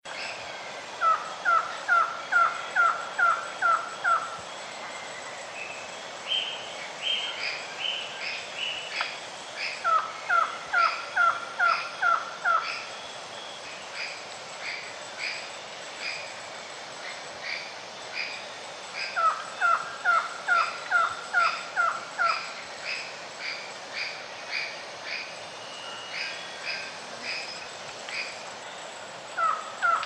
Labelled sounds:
White-shouldered Antshrike (Thamnophilus aethiops)
- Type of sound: song
- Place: Igarapé São José, Parque Nacional da Amazônia, Itaituba, Pará, Brazil
- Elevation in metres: 50
- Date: 2012-08-02 18:42